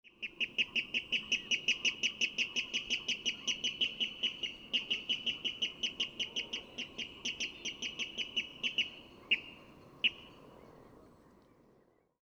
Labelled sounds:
Water Rail (Rallus aquaticus)
- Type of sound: song
- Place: Mullsjön, Hjo, Västergötland, Sweden
- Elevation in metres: 130
- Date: 2018-04-19 20:45